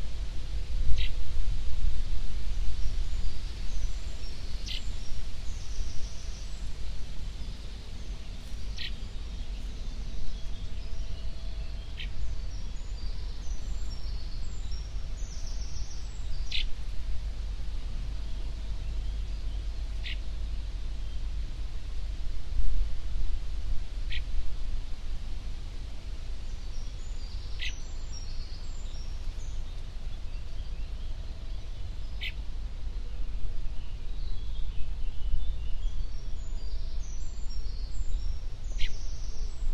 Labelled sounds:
Common Blackbird (Turdus merula)
- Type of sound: call